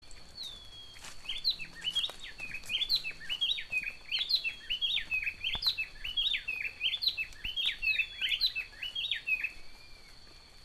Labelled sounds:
Grey-breasted Wood Wren (Henicorhina leucophrys)
- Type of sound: song
- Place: Colombia Reinita Cielo Azul ProAves Reserve, Santander, Colombia
- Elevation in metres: 1400
- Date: 2013-02-01 07:30